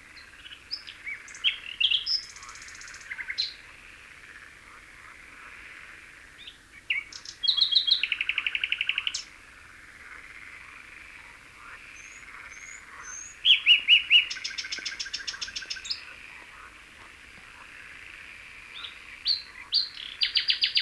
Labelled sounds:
Common Nightingale (Luscinia megarhynchos)
- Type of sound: song